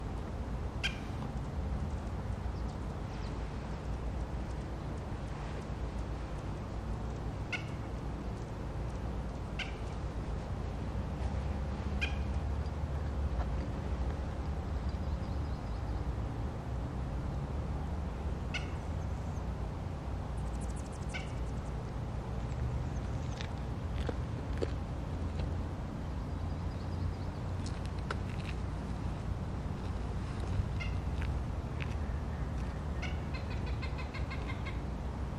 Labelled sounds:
Cooper's Hawk (Accipiter cooperii)
- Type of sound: call
- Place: Swan Lake, Victoria, Canada
- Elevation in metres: 10
- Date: 2022-04-14 15:00